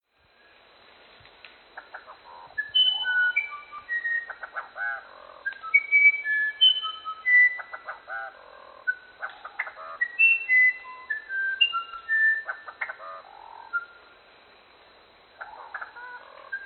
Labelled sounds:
Musician Wren (Cyphorhinus arada)
- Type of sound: song
- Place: BDFFP, Amazonas state, Brazil
- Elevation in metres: 110